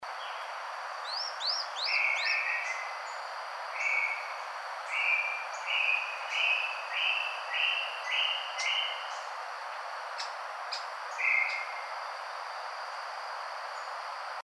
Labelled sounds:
Brown Tinamou (Crypturellus obsoletus)
- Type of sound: long song
- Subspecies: traylori
- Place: San Pedro, Cuzco, Peru
- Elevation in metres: 1400
- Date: 2011-10-11 07:05
- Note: Natural song from unseen bird in background of another recording. Dense understory of upper tropical cloudforest. Subspecies identity assumed based on photos of a bird at this site in 2010